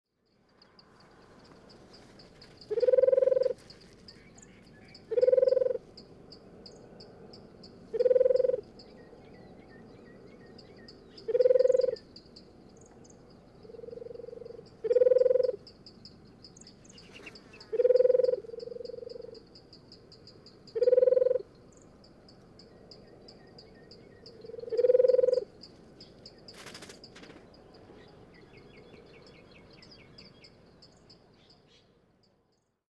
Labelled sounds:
Madagascar Hoopoe (Upupa marginata)
- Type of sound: song
- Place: Anakao Ocean Lodge, Madagascar
- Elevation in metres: 10
- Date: 2015-11-07 06:24